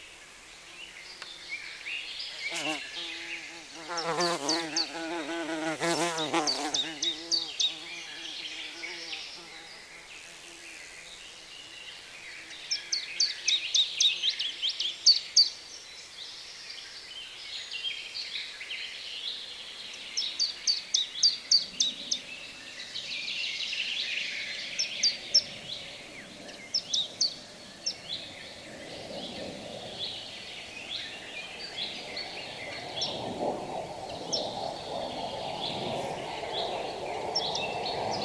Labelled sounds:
Common Chiffchaff (Phylloscopus collybita)